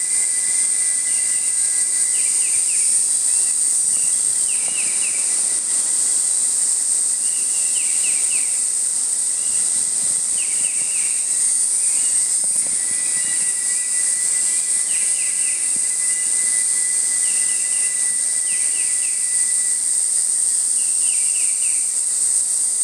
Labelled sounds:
Green Shrike-Vireo (Vireolanius pulchellus)
- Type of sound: duet
- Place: Kuskawás, La Castilla, Matagalpa, Nicaragua
- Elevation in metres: 900
- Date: 2021-04-15 11:00
- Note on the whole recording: Broadleaf forest edge